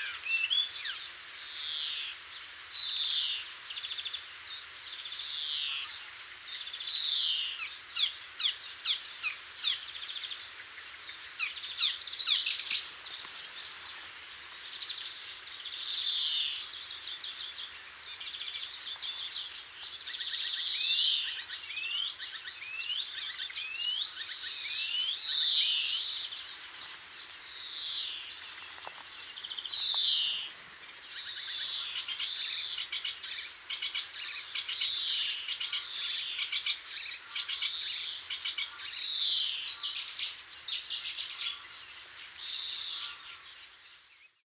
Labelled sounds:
Icterine Warbler (Hippolais icterina)
- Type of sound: song